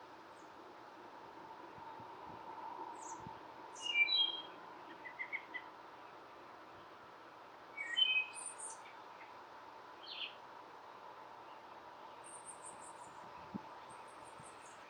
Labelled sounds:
Wood Thrush (Hylocichla mustelina)
- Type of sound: song
- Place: Lackawanna River Heritage Trail, Archbald, Lackawanna County, Pennsylvania, United States
- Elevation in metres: 260
- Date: 2016-06-24 09:00
- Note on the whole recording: Natural vocalizations Recorded using Nokia Lumia 635 with Audio Recorder HiFi app; edited with Audacity: high- and low-pass filter, noise reduction, and voice amplification. Droning of nearby factory removed, but degraded track somewhat